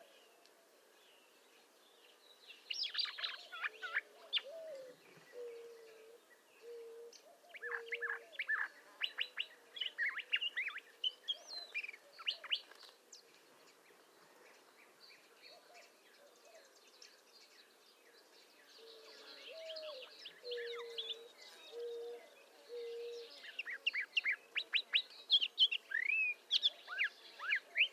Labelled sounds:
Curve-billed Thrasher (Toxostoma curvirostre)